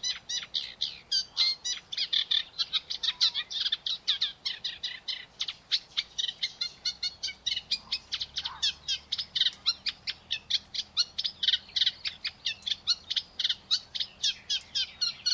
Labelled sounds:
Eurasian Reed Warbler (Acrocephalus scirpaceus)
- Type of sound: song